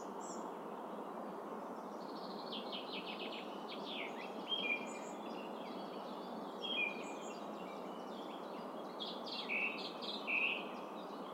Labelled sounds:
Song Thrush (Turdus philomelos)
- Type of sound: song